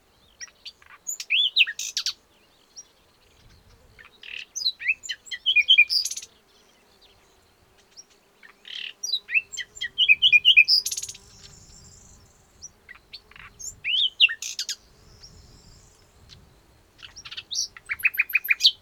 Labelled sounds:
Common Nightingale (Luscinia megarhynchos)
- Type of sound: song